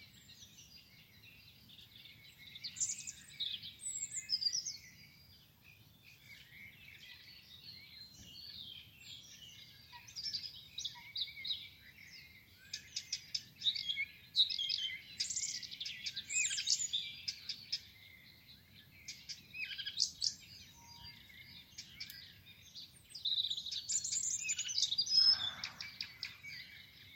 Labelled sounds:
Blyth's Reed Warbler (Acrocephalus dumetorum)
- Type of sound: song